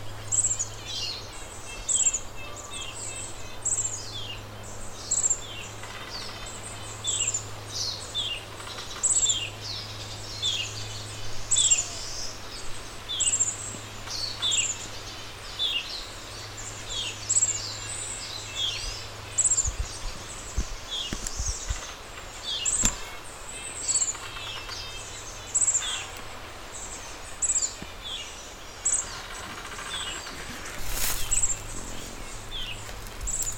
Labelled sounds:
Purple Finch (Haemorhous purpureus)
- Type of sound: call